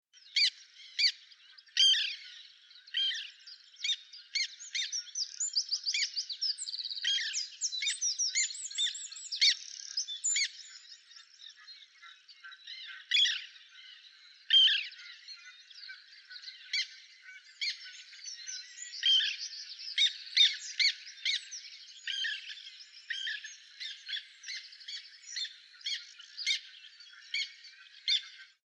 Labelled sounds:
Black Tern (Chlidonias niger)